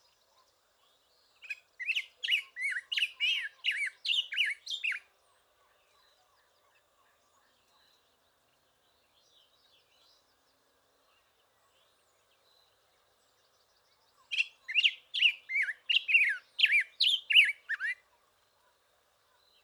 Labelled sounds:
Black-headed Grosbeak (Pheucticus melanocephalus)
- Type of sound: song